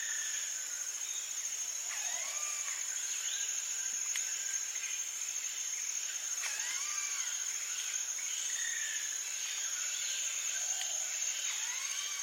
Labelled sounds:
Amazonian Barred Woodcreeper (Dendrocolaptes certhia)
- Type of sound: call